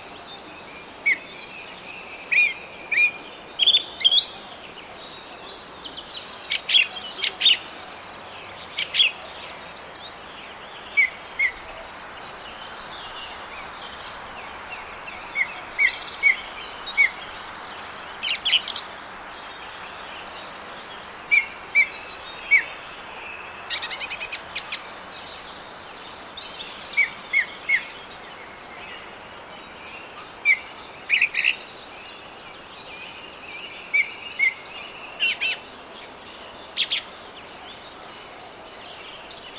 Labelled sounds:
Song Thrush (Turdus philomelos)
- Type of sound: song